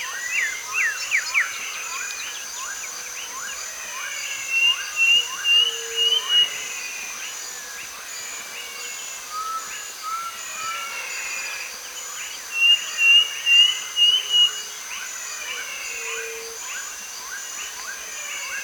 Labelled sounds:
Striped Cuckoo (Tapera naevia)